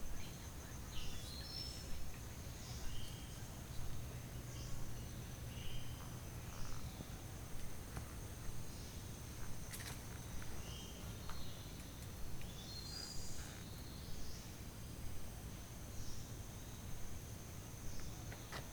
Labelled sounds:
Yellow-bellied Warbler (Abroscopus superciliaris)
- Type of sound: song
- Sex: male
- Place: Protection forest, five point count on forest interior, Laos university demostration forest, Vientiane Prefecture, Laos
- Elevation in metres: 340
- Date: 2018-11-08 08:30
- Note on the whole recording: Male probably giving a territorial song in forest interior near the ground, I think